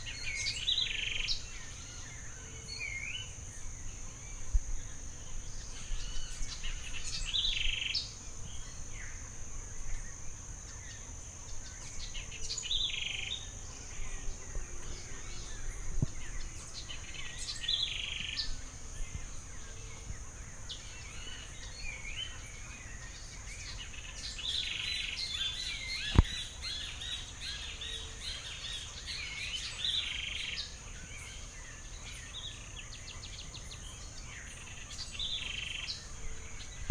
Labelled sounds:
House Wren (Troglodytes aedon)
- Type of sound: song
- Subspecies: intermedius
- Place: Cano Negro area, Costa Rica
- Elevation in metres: 30
- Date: 2022-04-17 07:00